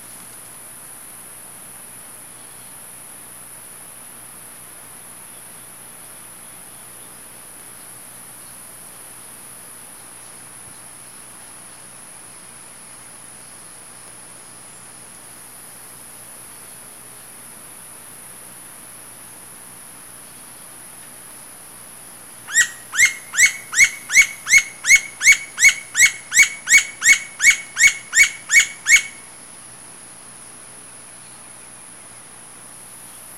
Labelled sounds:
Bronze-winged Woodpecker (Colaptes aeruginosus)